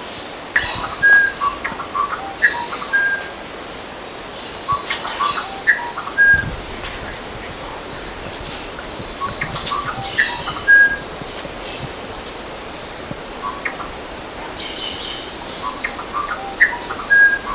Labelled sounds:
Song Wren (Cyphorhinus phaeocephalus)
- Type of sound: song